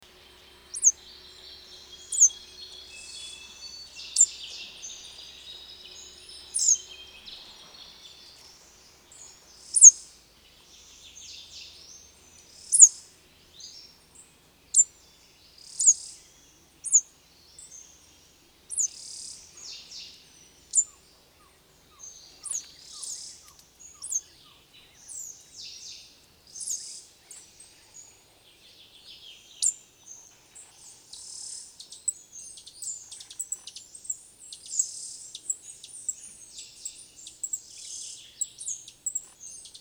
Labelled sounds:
Red Warbler (Cardellina rubra)
- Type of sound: call
- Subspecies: rubra
- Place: Volcan Nieve, Jalisco, Mexico
- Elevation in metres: 3000
- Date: 2015-05-30 07:30
- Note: natural vocalization; various calls from a bird moving low through scrubby vegetation in dense pine woodland with a high component of fir